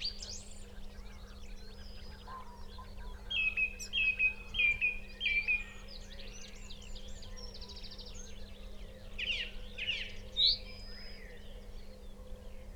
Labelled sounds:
Song Thrush (Turdus philomelos)
- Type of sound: song